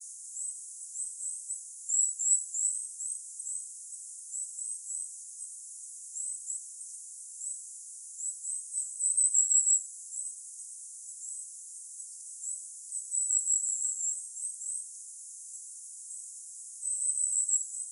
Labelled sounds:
Goldcrest (Regulus regulus)
- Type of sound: call
- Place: Siebentischwald, Augsburg, Bavarian Swabia, Bavaria, Germany
- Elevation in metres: 500
- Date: 2014-10-18 12:30